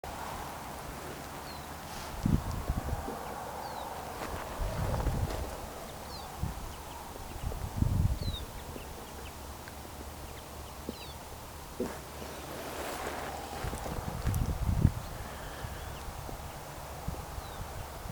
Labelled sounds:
Eurasian Siskin (Spinus spinus)
- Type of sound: call
- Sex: male
- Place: Dubovskiy rayon, Volgogradskaya oblast', Russian Federation
- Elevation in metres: 130
- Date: 2016-10-10 06:00